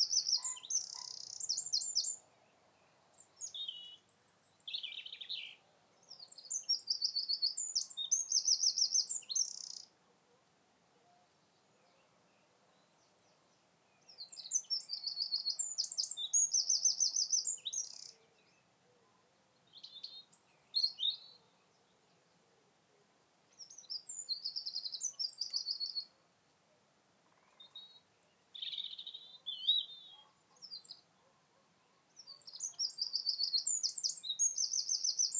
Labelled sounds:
Eurasian Wren (Troglodytes troglodytes)
- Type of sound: song